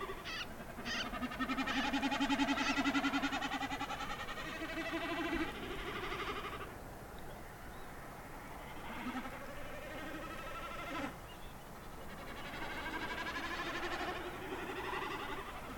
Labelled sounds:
Common Snipe (Gallinago gallinago)